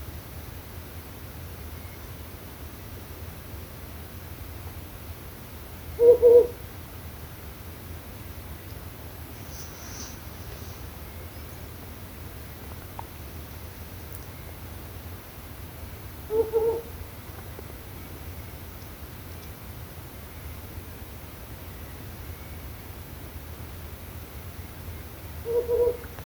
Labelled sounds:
Himalayan Owl (Strix nivicolum)
- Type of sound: call